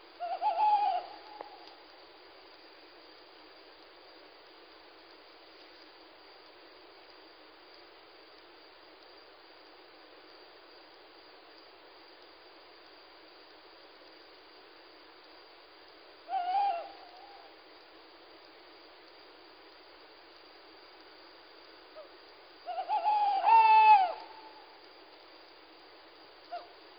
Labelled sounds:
Tawny Owl (Strix aluco)